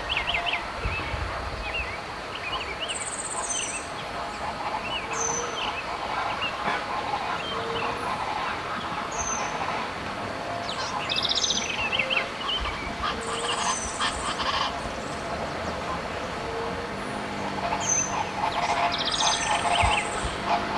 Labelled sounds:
Colombian Chachalaca (Ortalis columbiana)
- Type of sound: song